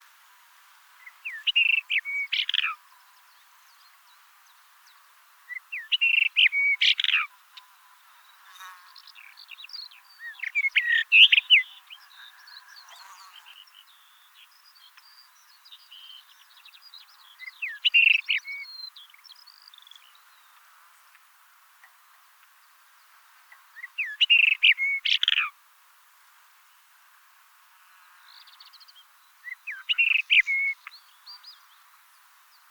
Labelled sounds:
Common Rock Thrush (Monticola saxatilis)
- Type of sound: song
- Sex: male
- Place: Micigliano, Provincia di Rieti, Lazio, Italy
- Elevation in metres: 1900
- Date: 2015-07-08 11:00